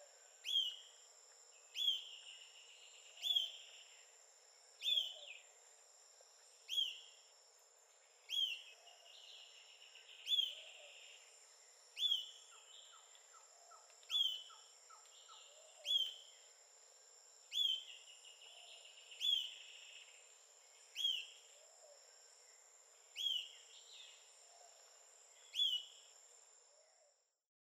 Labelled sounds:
Grey-crowned Flatbill (Tolmomyias poliocephalus)
- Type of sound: call